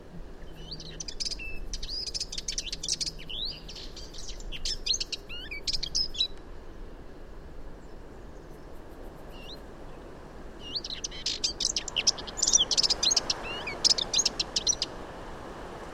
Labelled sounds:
Eastern Subalpine Warbler (Curruca cantillans)
- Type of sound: song, human voice
- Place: Prieuré de Marcevol, Arboussols, Pyrénées-Orientales, Occitanie, France
- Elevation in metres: 550
- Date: 2017-05-25 10:30